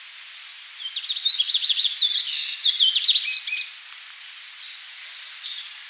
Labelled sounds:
Variable Seedeater (Sporophila corvina)
- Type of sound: song
- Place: Mindo, Pichincha, Ecuador
- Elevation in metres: 1200
- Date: 2012-03-17 12:18
- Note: single strophe of song, in the beginning and end one strophe each of Blue-black Grassquit song